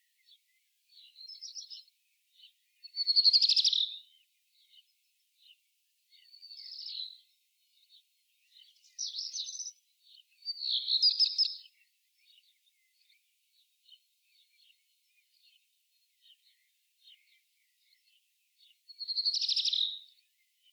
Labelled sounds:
Black Redstart (Phoenicurus ochruros)
- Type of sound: song